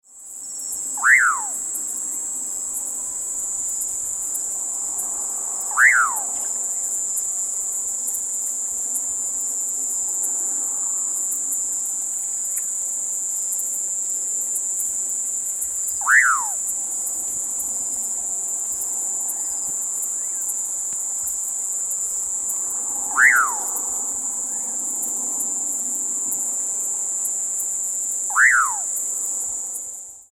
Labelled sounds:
Pauraque (Nyctidromus albicollis)
- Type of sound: song
- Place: awala-Yalimapo, digue, French Guiana
- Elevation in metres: 1
- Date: 2011-10-14